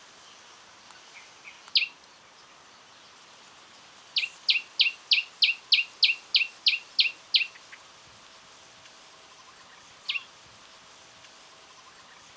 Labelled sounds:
Common Tailorbird (Orthotomus sutorius)
- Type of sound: call
- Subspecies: maculicollis
- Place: Tambon Bang Kacha, Amphoe Mueang Chanthaburi, Chang Wat Chanthaburi, Thailand
- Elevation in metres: 0
- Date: 2019-08-22 09:20